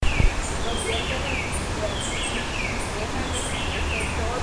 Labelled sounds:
Grey-breasted Wood Wren (Henicorhina leucophrys)
- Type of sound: song
- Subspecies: leucophrys
- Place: Armenia, Armenia, Quindío, Colombia
- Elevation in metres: 1500
- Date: 2018-12-28 10:31
- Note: Grabación hecha en el Parque de la Vida, al interior de la ciudad de Armenia